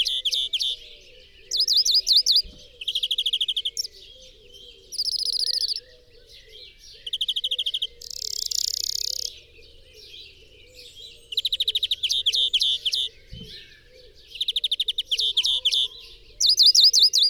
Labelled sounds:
European Greenfinch (Chloris chloris)
- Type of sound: call